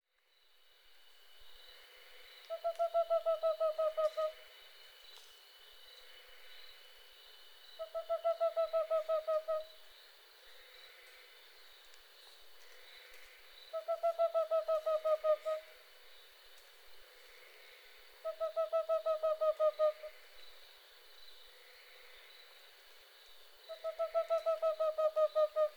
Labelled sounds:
Whiskered Screech Owl (Megascops trichopsis)
- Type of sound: song
- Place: Cave Creek, Chiricahua Mountains, Cochise County, Arizona, United States
- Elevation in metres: 1570
- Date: 2008-07-10 19:41